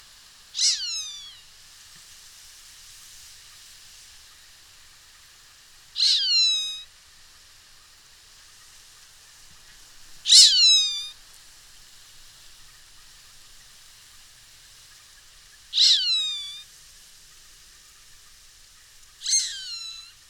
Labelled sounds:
Roadside Hawk (Rupornis magnirostris)
- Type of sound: song
- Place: Minatitlán, Minatitlán, Veracruz, Mexico
- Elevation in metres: 30
- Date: 2019-02-07 17:30